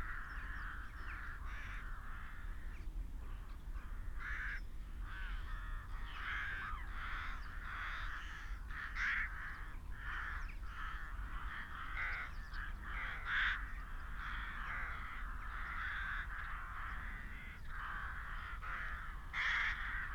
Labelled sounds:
Rook (Corvus frugilegus)